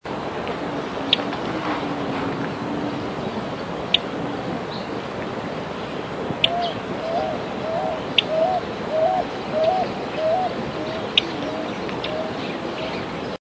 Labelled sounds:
Black-backed Water Tyrant (Fluvicola albiventer)
- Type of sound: call
- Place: Porteiras, Altinho, Pernambuco, Brazil
- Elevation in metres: 460
- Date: 2006-12-26 10:00